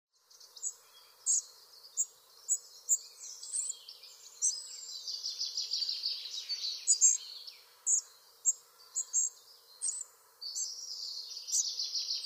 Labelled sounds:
Spotted Flycatcher (Muscicapa striata)
- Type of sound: song
- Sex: male
- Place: Kalmthout, Antwerpen, Vlaanderen, Belgium
- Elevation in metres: 20
- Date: 2021-05-18 09:30